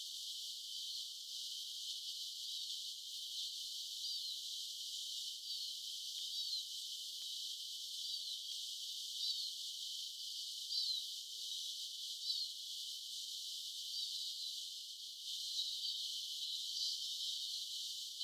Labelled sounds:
Eurasian Siskin (Spinus spinus)
- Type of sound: flight call
- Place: Plaça Vila VNG - Catalunya, Spain
- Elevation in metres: 20
- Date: 2021-10-02 09:05